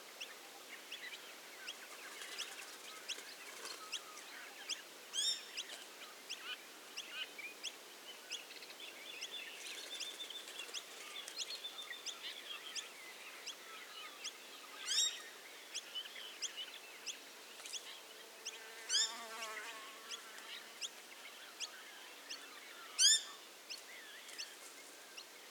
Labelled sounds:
Yellow-throated Miner (Manorina flavigula)
- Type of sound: call